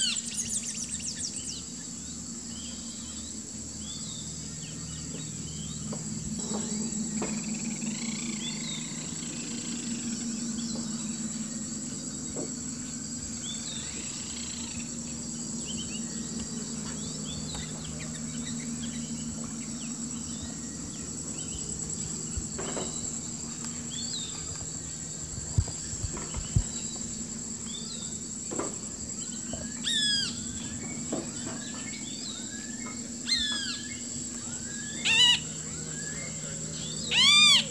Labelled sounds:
Great Kiskadee (Pitangus sulphuratus)